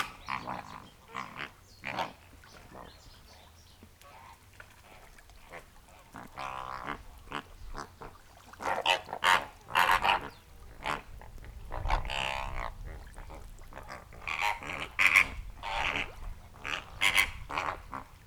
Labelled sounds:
Greater Flamingo (Phoenicopterus roseus)
- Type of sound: call